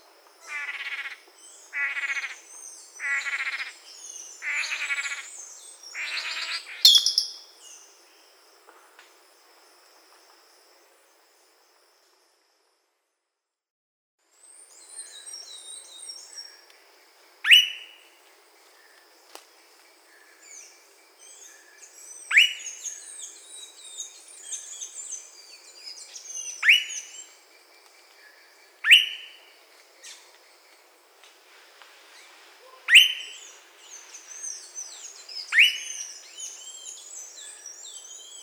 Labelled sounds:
Blue-backed Manakin (Chiroxiphia pareola)